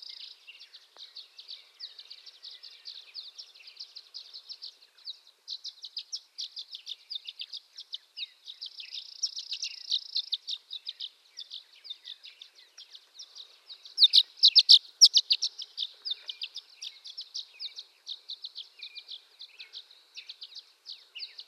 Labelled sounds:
Violet-green Swallow (Tachycineta thalassina)
- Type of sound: dawn song